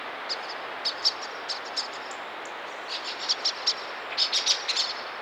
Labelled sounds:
Common Blackbird (Turdus merula)
- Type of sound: call, "chink" call
- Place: Île-de-Sein, Finistère, Bretagne, France
- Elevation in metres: 0
- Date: 2019-10-07 09:00